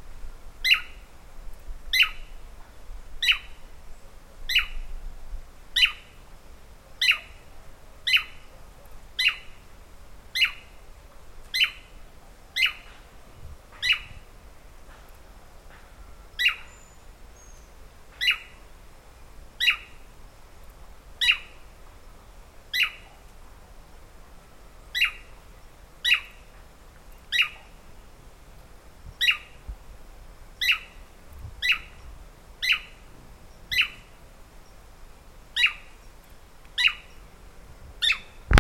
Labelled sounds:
Blue Manakin (Chiroxiphia caudata)
- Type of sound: call